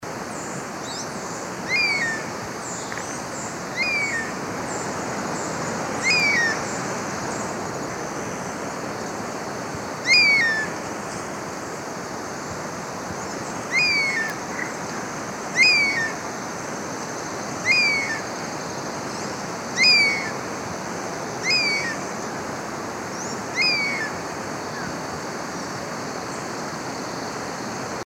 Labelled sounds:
Barred Hawk (Morphnarchus princeps)
- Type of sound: flight call
- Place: El Oro: Daucay, Ecuador
- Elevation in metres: 750
- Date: 1993-04-20 10:00